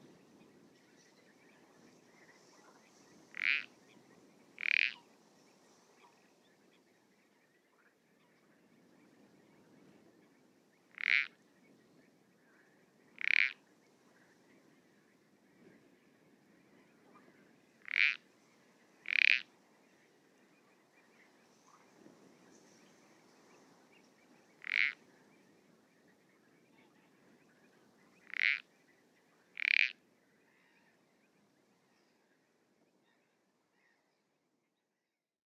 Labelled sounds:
Parsley Frog (Pelodytes punctatus)
- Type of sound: advertisement call